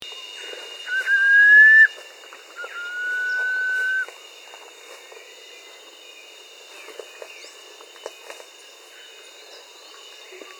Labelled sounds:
Eastern Striolated Puffbird (Nystalus striolatus)
- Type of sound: song
- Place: Cristalino Jungle Lodge, MT, Brazil
- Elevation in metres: 250
- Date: 2009-09-03 09:20